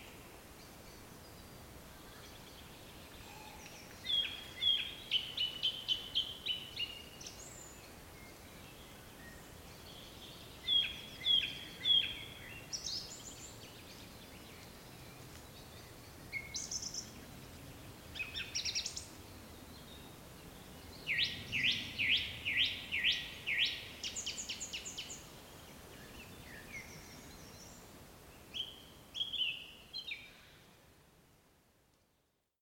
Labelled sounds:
Song Thrush (Turdus philomelos)
- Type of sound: song